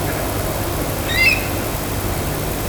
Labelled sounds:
Eurasian Stone-curlew (Burhinus oedicnemus)
- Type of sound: flight call
- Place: Santa Maria, Mato Santo Espírito(near Tavira), Tavira, Faro, Portugal
- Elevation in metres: 30
- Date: 2019-08-15 06:04
- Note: NFC protocol